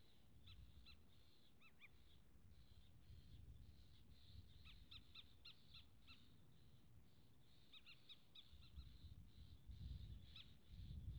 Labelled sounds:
Little Owl (Athene noctua)
- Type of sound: call